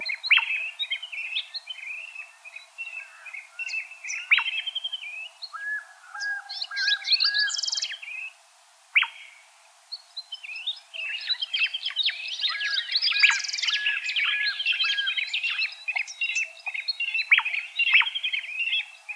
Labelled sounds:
Crimson-breasted Shrike (Laniarius atrococcineus)
- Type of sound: call
- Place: Klerksdorp, Southern DC, North West, South Africa
- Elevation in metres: 1400
- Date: 2020-08-29 07:00